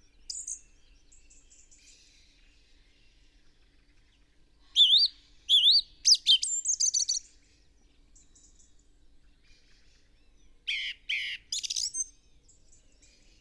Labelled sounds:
Song Thrush (Turdus philomelos)
- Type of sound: song